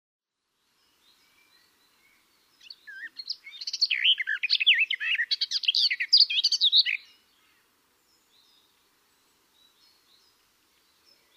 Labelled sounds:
Garden Warbler (Sylvia borin)
- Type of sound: song
- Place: Rijmenam Rijmenamsesteenweg (near Bonheiden), Antwerpen, Vlaanderen, Belgium
- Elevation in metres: 0
- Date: 2021-05-16 07:00